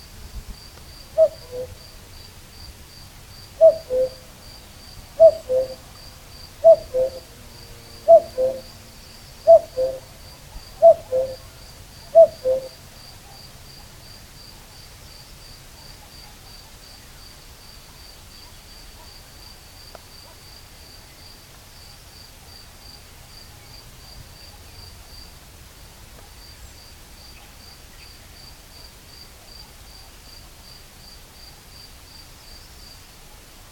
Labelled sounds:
Common Cuckoo (Cuculus canorus)
- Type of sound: song